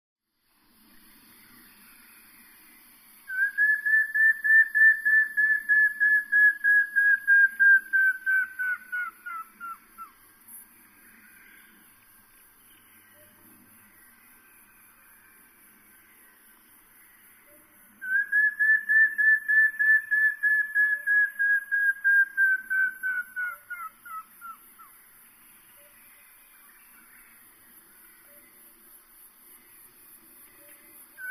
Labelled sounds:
Chocolate-backed Kingfisher (Halcyon badia)
- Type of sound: song
- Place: Budongo Eco lodge, Uganda
- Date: 2022-06-17 18:00